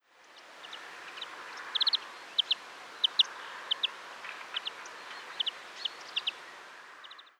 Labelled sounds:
European Greenfinch (Chloris chloris)
- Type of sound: flight call
- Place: Kabli Bird Observatory, Estonia
- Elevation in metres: 10
- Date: 2021-09-23 08:00